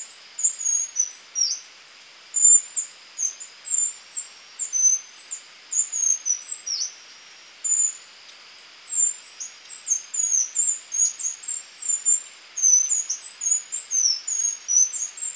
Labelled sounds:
Sooty-faced Finch (Arremon crassirostris)
- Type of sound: song